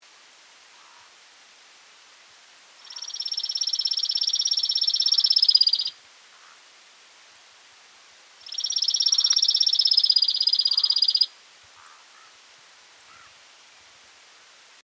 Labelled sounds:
Chipping Sparrow (Spizella passerina)
- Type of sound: song
- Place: White Pine County, Nevada, United States
- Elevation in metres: 2200
- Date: 2020-06-25 06:00